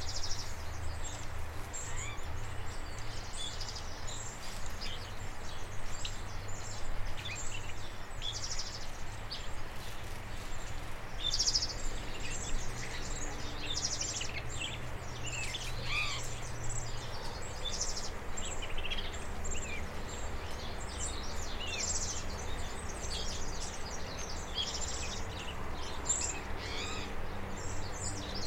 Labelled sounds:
Purple Finch (Haemorhous purpureus)